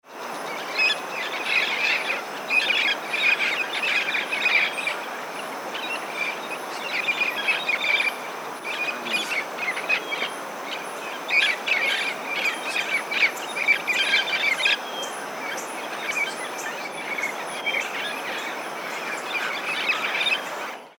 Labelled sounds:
Scaly-naped Amazon (Amazona mercenarius)
- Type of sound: flight call
- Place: San Pedro, Manu road, Cuzco, Peru
- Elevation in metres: 1400
- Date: 2019-09-25 17:12